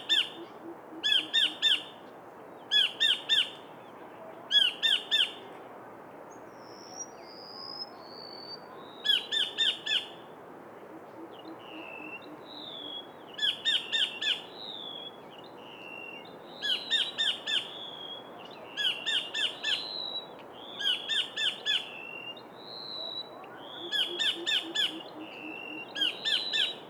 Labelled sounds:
Collared Kingfisher (Todiramphus chloris)